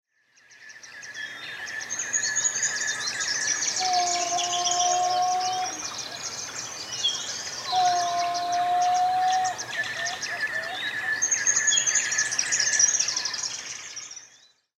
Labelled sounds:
Malleefowl (Leipoa ocellata)
- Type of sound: call
- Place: Nombinnie Nature Reserve, New South Wales, Australia
- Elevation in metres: 160
- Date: 2020-10-05 07:00